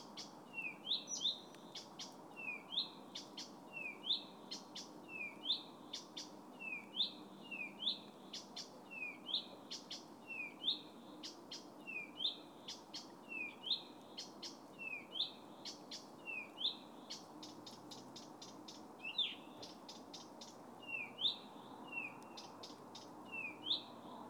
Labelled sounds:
Blyth's Reed Warbler (Acrocephalus dumetorum)
- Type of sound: song